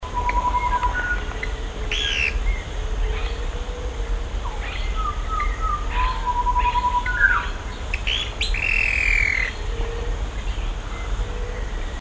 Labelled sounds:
Pale-eyed Pygmy Tyrant (Atalotriccus pilaris)
- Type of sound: call
- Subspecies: pilaris
- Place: Reserva Los Besotes_Vereda Los Besotes (Cerro Los Besotes), municipio Valledupar, Cesar, Colombia
- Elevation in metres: 360
- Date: 2001-05-22 10:19